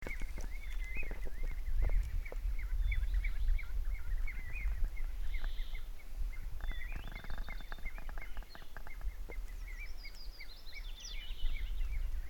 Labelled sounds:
Common Ringed Plover (Charadrius hiaticula)
- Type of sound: call, song
- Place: Inari, Northern Lapland, Lapland, Finland
- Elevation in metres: 280
- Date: 2019-06-12 14:30